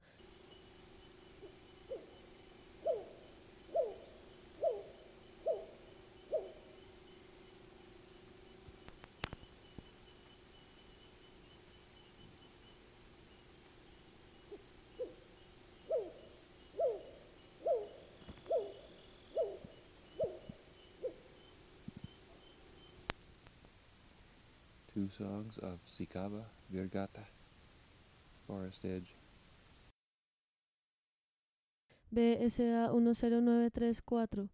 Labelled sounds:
Mottled Owl (Strix virgata)
- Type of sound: call
- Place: Nariño, Mallama, Reserva Natural La Planada, Al sur de Ricaurte, Colombia
- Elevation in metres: 2900
- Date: 1992-06-21